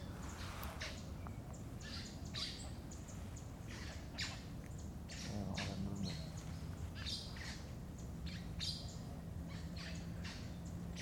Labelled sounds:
Black-headed Saltator (Saltator atriceps)
- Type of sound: call
- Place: Ecoparque El Espino, La Libertad, El Salvador
- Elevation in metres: 1100
- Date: 2016-12-26 07:15